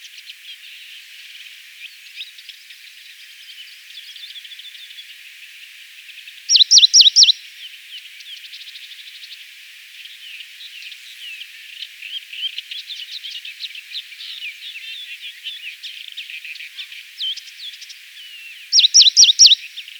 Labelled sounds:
Dusky Warbler (Phylloscopus fuscatus)
- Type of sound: song